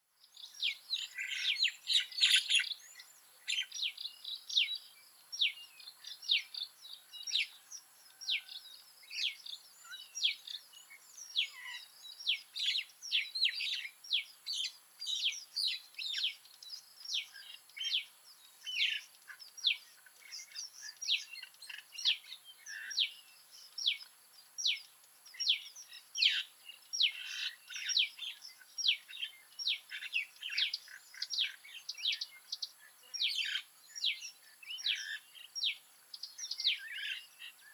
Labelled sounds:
Great Myna (Acridotheres grandis)
- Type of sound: song
- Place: Nong Pen, Vientiane Prefecture, Laos
- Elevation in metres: 170
- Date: 2022-06-20 07:30
- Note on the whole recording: Min. 3 birds together. Also 1-2 Common Myna present, possibly also calling